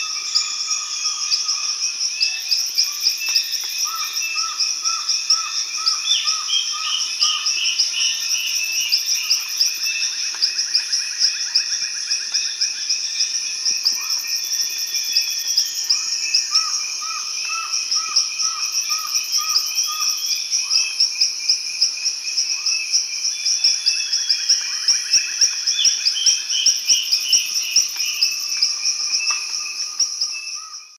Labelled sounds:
Yellow-browed Antbird (Hypocnemis hypoxantha)
- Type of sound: song